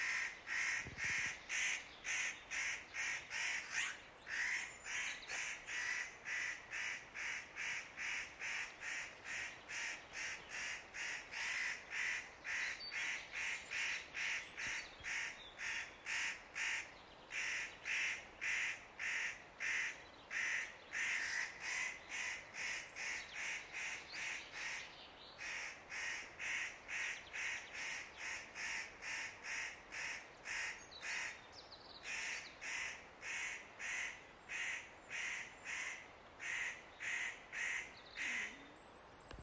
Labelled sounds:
Spotted Nutcracker (Nucifraga caryocatactes)
- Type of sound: alarm call
- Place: Kořenov, Jablonec nad Nisou, Liberecký kraj, Czech Republic
- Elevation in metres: 850
- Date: 2020-06-16 20:00